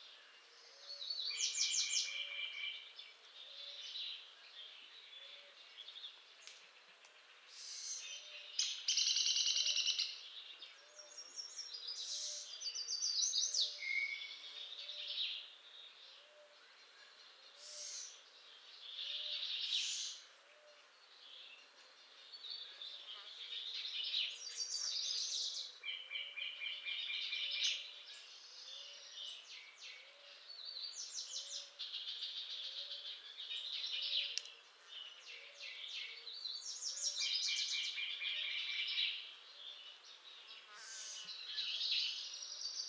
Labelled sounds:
American Yellow Warbler (Setophaga aestiva)